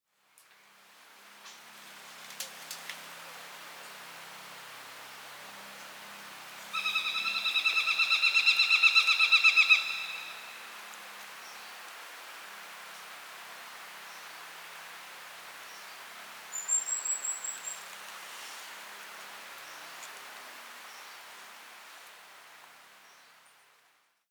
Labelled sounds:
Orange-breasted Falcon (Falco deiroleucus)
- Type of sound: call
- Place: Cerro Roraima, Bolivar, Venezuela
- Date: 2010-11-27
- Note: alarm call against the disturbing helicopter of 'Discovery channel'